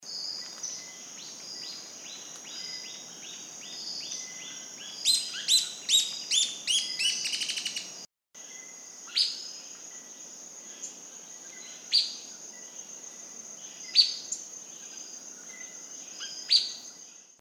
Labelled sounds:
Olivaceous Woodcreeper (Sittasomus griseicapillus)
- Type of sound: call, song
- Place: Maraú, BA. Northern access road to town, Brazil
- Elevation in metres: 40
- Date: 2001-01-24 06:36
- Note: Lowland forest. Two different calls. This is Song A in our DVD-ROM 'Birds of Brazil'